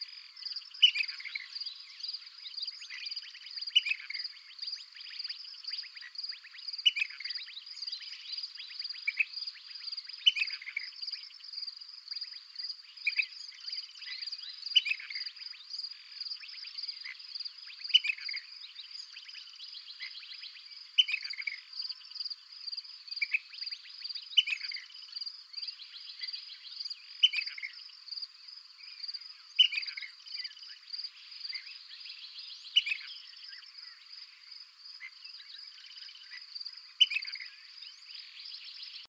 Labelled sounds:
Ash-throated Flycatcher (Myiarchus cinerascens)
- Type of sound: dawn song